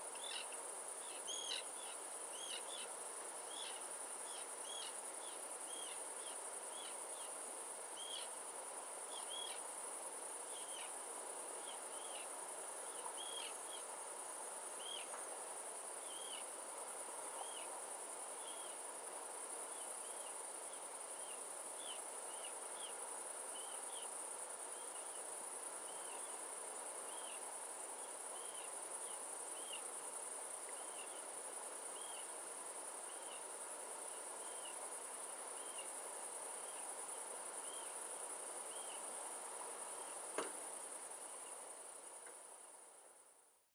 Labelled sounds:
Arctic Tern (Sterna paradisaea)
- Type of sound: nocturnal flight call